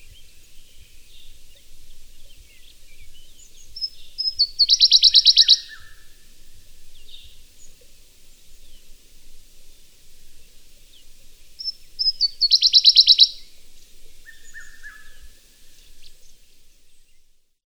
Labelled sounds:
Barratt's Warbler (Bradypterus barratti)